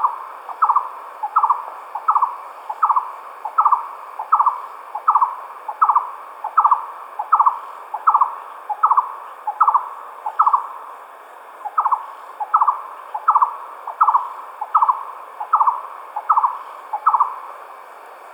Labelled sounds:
Blue-throated Barbet (Psilopogon asiaticus)
- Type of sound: song